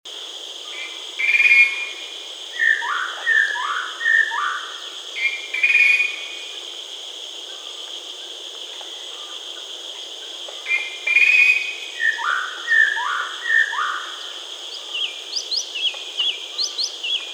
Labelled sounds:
Greater Racket-tailed Drongo (Dicrurus paradiseus)
- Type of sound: song
- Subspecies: otiosus
- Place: Chidiya Tapu, South Andaman, Andaman and Nicobar Islands, India
- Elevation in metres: 60
- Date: 2015-01-02 06:10